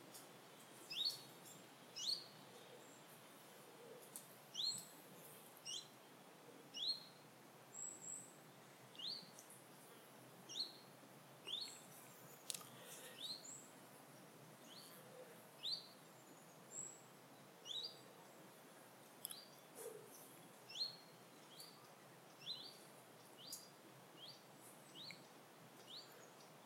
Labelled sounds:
Common Chiffchaff (Phylloscopus collybita)
- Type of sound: call